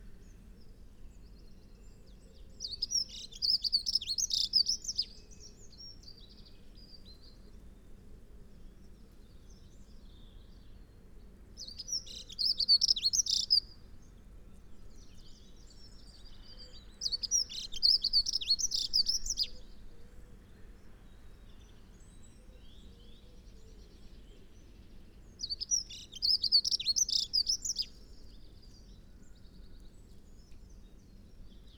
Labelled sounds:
Dunnock (Prunella modularis)
- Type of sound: song
- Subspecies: occidentalis
- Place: Ryedale District, (near Helperthorpe), North Yorkshire, England, United Kingdom
- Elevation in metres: 80
- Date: 2019-02-18 05:47